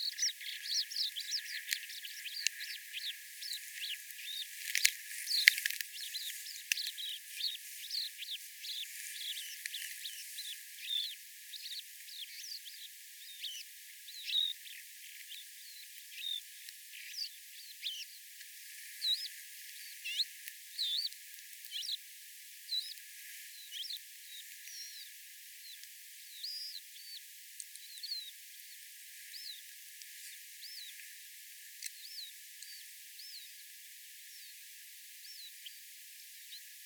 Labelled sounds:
Mediterranean Short-toed Lark (Alaudala rufescens)
- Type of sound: song